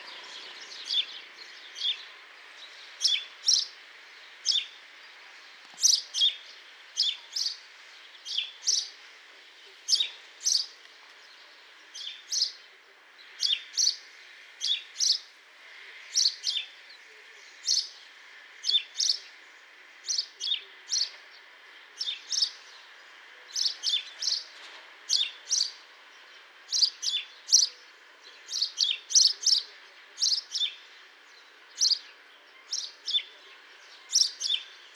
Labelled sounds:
Italian Sparrow (Passer italiae)
- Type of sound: song
- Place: Pianottoli-Caldarello, Corse-du-Sud, Corse, France
- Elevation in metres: 80
- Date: 2019-04-09 14:30